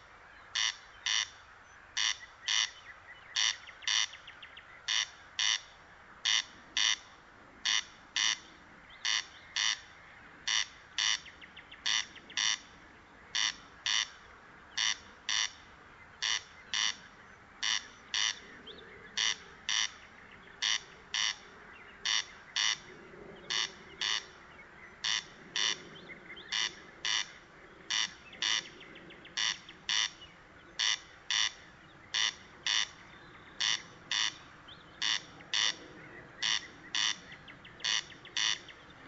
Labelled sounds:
Corn Crake (Crex crex)
- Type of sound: song